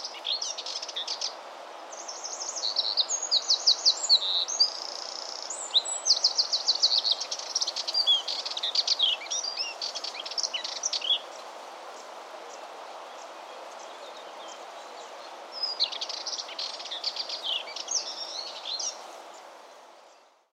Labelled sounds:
Sardinian Warbler (Curruca melanocephala)
- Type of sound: song